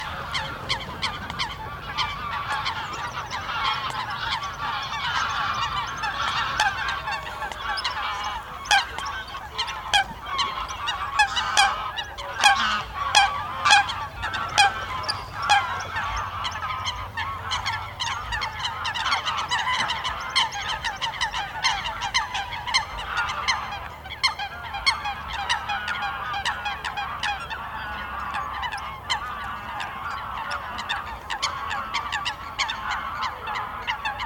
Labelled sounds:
Greylag Goose (Anser anser)
- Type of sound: call
- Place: Ermatingen, Kreuzlingen, Thurgau, Switzerland
- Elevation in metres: 400
- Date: 2021-01-30 10:57